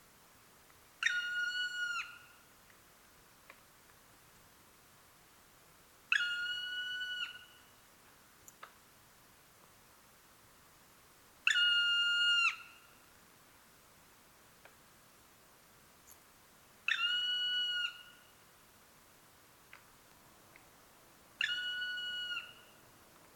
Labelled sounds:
Black Woodpecker (Dryocopus martius)
- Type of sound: alarm call, call, flight call
- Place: Stolowe Mts. National Park (near Kudowa-Zdrój), Kłodzko County, Lower Silesian Voivodeship, Poland
- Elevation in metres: 750
- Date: 2020-01-23 16:50
- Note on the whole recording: 2 birds after sunset near two neighboring holes in beech (going for sleep)